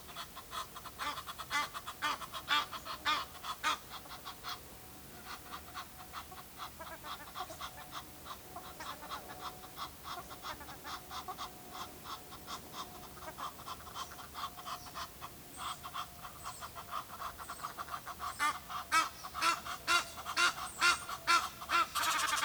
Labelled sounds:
Egyptian Goose (Alopochen aegyptiaca)
- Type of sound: call